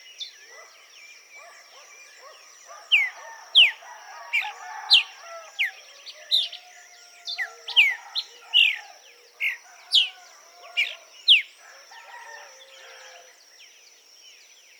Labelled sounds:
Streaked Saltator (Saltator striatipectus)
- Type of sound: song